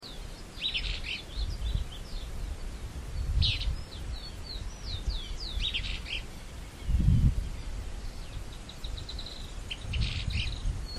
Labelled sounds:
Small-billed Elaenia (Elaenia parvirostris)
- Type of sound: song
- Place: Banhado do Maçarico region, Rio Grande, Rio Grande do Sul, Brazil
- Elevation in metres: 3
- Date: 2011-10-11 09:00
- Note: After playback; in bushes in grassland-wetland mosaic